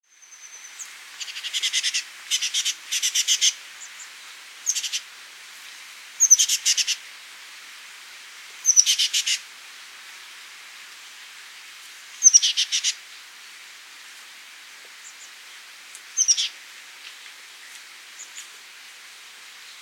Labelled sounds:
Oak Titmouse (Baeolophus inornatus)
- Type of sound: call
- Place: McClellan Ranch Preserve, Santa Clara, California, United States
- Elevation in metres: 100
- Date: 2012-09-05 07:33